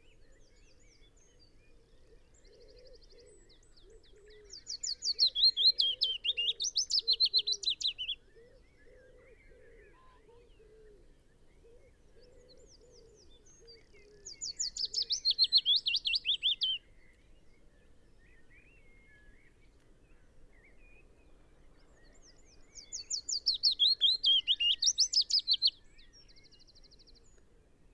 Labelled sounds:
Willow Warbler (Phylloscopus trochilus)
- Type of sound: song